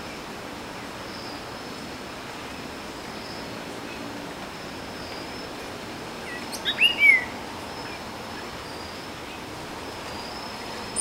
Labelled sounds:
Cinnamon-bellied Saltator (Saltator grandis)
- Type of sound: call, song
- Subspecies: grandis
- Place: Hotel Bougainvillea, San Jose, Costa Rica
- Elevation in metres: 1200
- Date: 2012-06-28